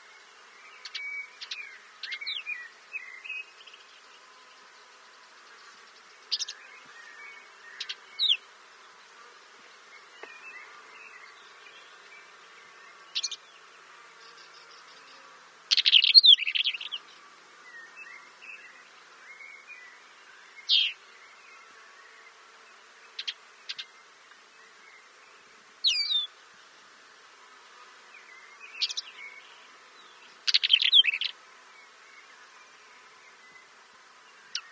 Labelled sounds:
Western Black-eared Wheatear (Oenanthe hispanica)
- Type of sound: song